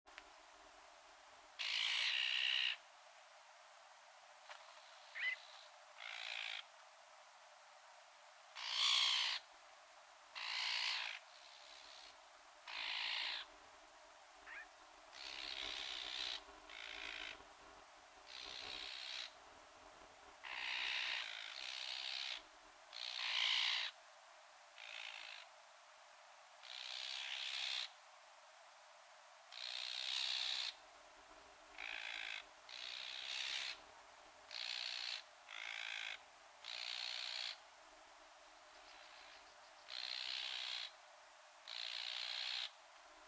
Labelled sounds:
Iberian Magpie (Cyanopica cooki)
- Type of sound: call
- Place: cerca del real de la jara, sevilla, andalucía, Spain
- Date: 2015-06-17
- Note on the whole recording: Este pequeño grupo de rabilargos permanecía moviéndose en unos pinos cerca de la carretera, presumiblemente había algunos jóvenes. El hábitat consiste en bosque de tipo mediterráneo en zona escarpada con gran cobertura de matorral y sobre todo herbáceas. En la zona hay algunos arroyos densamente rodeados de vegetación riparia